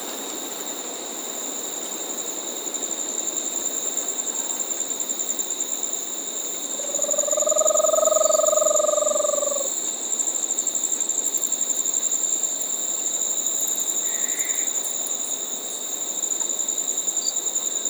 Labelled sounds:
Eastern Screech Owl (Megascops asio)
- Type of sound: song